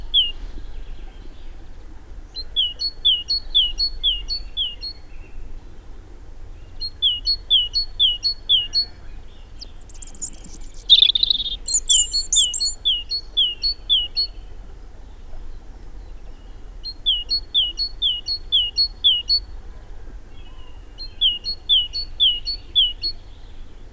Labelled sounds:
Great Tit (Parus major)
- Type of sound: song
- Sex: male
- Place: Dervaig, Argyll and Bute, Scotland, United Kingdom
- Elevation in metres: 0
- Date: 2013-04-19 08:08